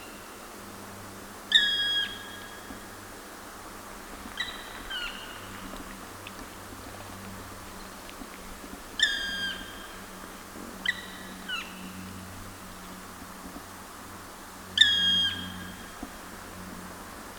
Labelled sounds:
Black Woodpecker (Dryocopus martius)